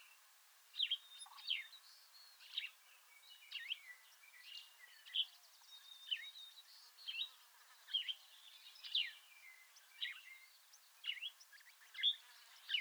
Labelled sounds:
Grey Vireo (Vireo vicinior)
- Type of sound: song